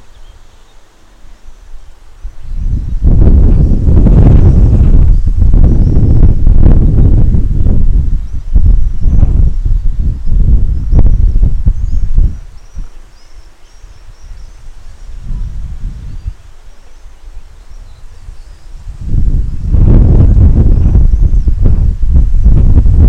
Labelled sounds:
Common Swift (Apus apus)